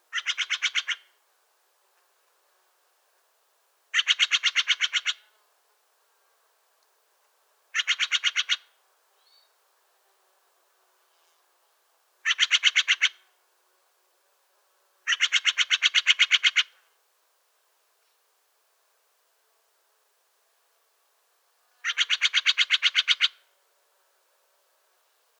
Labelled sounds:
Steller's Jay (Cyanocitta stelleri)
- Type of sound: call